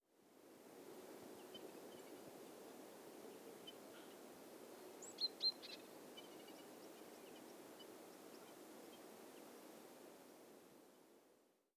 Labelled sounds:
Citril Finch (Carduelis citrinella)
- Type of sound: call, flight call
- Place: Gemeinde Dünserberg (near Dünserberg), Feldkirch, Vorarlberg, Austria
- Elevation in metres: 1500
- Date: 2024-03-20 13:00